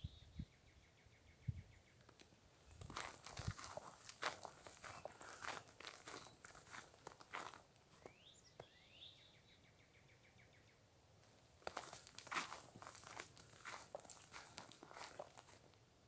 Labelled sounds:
Northern Cardinal (Cardinalis cardinalis)
- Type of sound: song